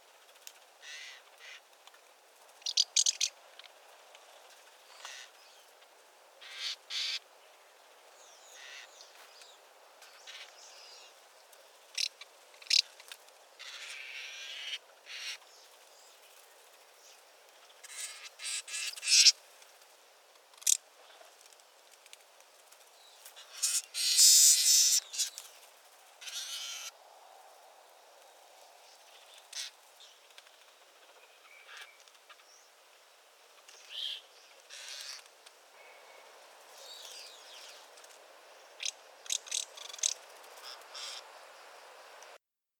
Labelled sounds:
Common House Martin (Delichon urbicum)
- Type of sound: call